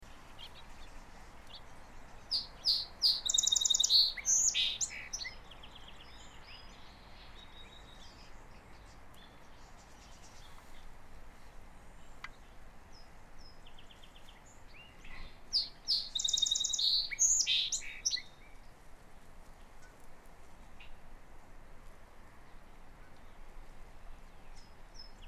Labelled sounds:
Song Sparrow (Melospiza melodia)
- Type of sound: song
- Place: Swan Lake, Victoria, Vancouver Island, BC, Canada
- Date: 2013-02-26 10:12